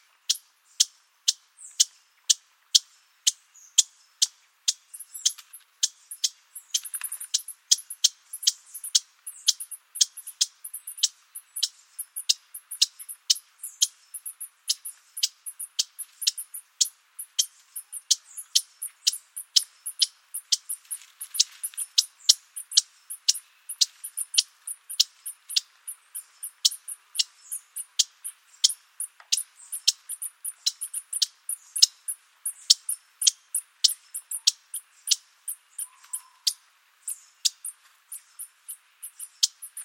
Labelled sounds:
Black-fronted Brushfinch (Atlapetes nigrifrons)
- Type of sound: call
- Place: Cesar, Manaure, Serranía del Perijá, arriba de El Cinco, Colombia
- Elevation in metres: 2800
- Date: 2016-12-13 08:00